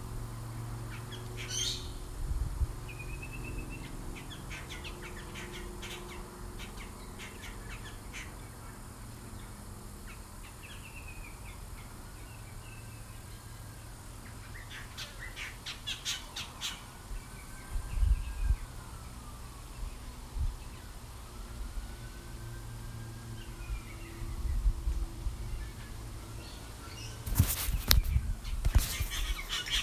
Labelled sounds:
Spangled Drongo (Dicrurus bracteatus)
- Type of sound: call